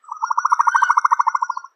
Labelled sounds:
Common Ostrich (Struthio camelus)
- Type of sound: call
- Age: juvenile
- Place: Valley Mills, Bosque County, Texas, United States
- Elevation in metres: 200
- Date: 2020-07-01 15:30